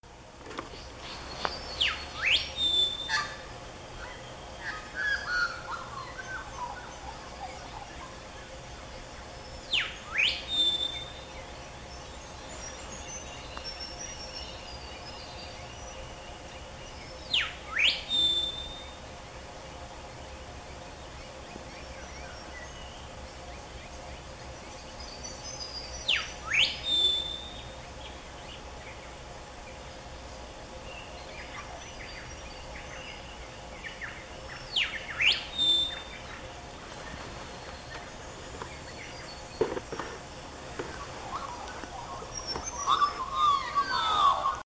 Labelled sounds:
Olive Whistler (Pachycephala olivacea)
- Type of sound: song
- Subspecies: olivacea
- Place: Tarwin Lower, Victoria, Australia
- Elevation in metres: 10
- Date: 2015-09-18 10:00
- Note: Typical song of this species